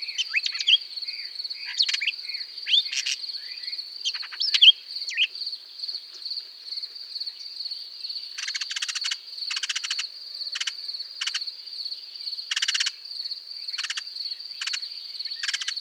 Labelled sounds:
Hooded Oriole (Icterus cucullatus)